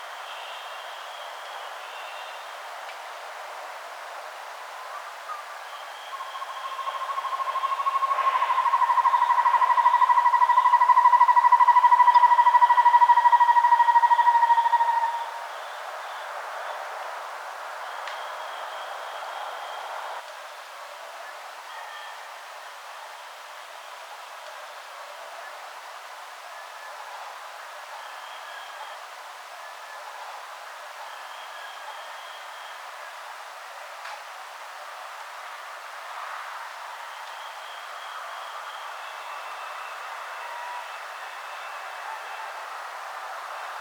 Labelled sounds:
Asian Barred Owlet (Glaucidium cuculoides)
- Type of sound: song